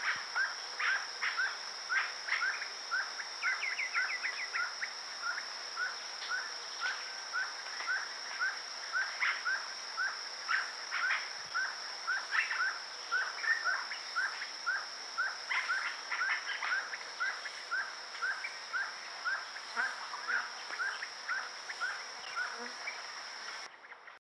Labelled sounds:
Two-banded Puffbird (Hypnelus bicinctus)
- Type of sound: song